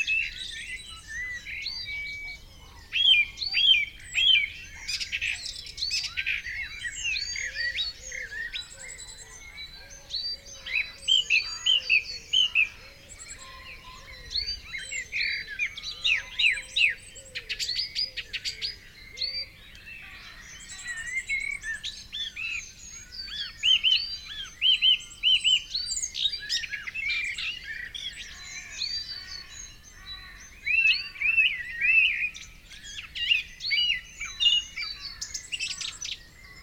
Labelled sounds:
Song Thrush (Turdus philomelos)
- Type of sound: song